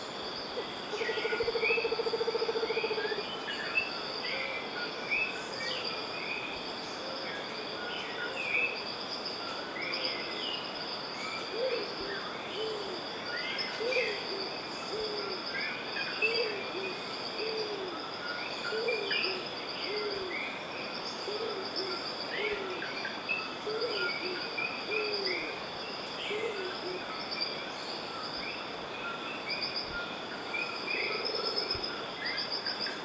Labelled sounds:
Puerto Rican Owl (Gymnasio nudipes)
- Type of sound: song